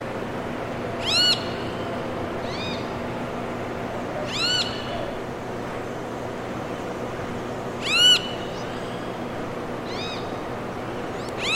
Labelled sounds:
Great Kiskadee (Pitangus sulphuratus)
- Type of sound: call
- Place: Universidad De Costa Rica, Costa Rica
- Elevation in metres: 0